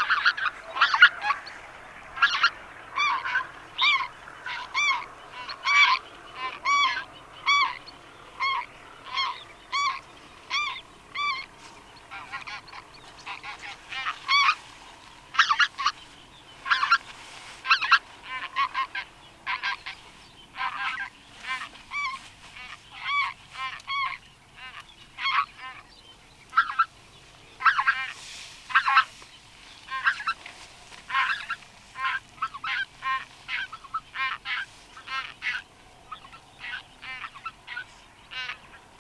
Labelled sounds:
Greater White-fronted Goose (Anser albifrons)
- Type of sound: call